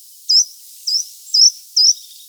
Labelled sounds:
Short-toed Treecreeper (Certhia brachydactyla)
- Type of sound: call
- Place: Malzéville, Meurthe-et-Moselle, Grand Est, France
- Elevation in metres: 380
- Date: 2017-01-15 09:00